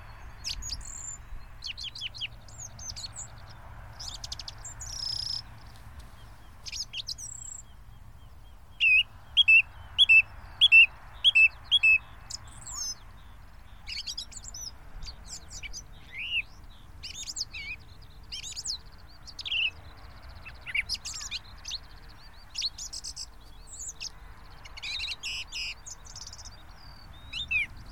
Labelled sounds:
Song Thrush (Turdus philomelos)
- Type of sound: song